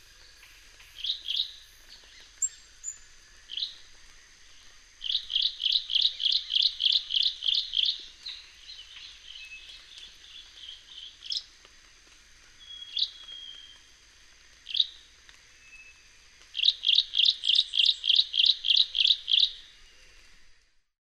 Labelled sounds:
Buff-throated Apalis (Apalis rufogularis)